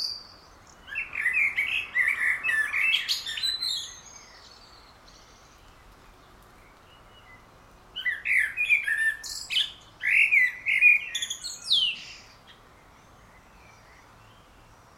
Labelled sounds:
Common Blackbird (Turdus merula)
- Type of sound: song